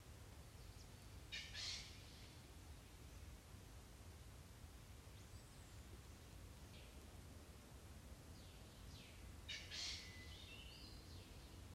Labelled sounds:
Golden Pheasant (Chrysolophus pictus)
- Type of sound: call
- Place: Licun, Guiyang, Guizhou, China
- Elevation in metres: 1200
- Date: 2022-03-30 15:53